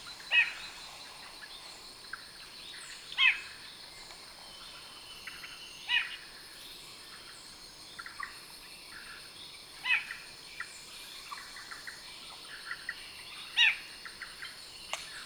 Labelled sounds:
White-eyed Thrush (Turdus jamaicensis)
- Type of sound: call